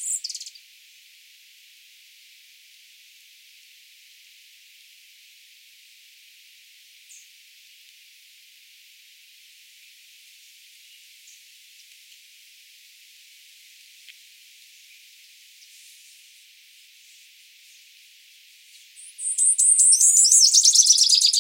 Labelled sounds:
Yellow-headed Brushfinch (Atlapetes flaviceps)
- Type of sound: song